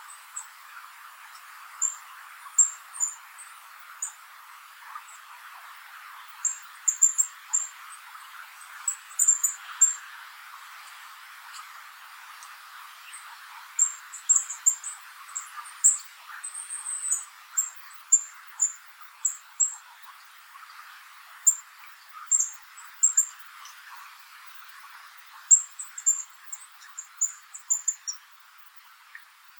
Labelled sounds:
Long-tailed Tit (Aegithalos caudatus)
- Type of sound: call